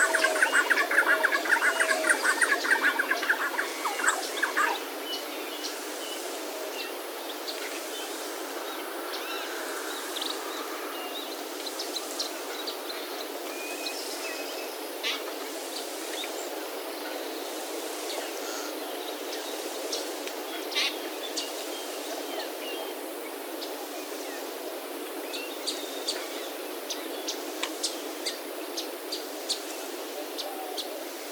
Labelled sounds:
Giant Wren (Campylorhynchus chiapensis)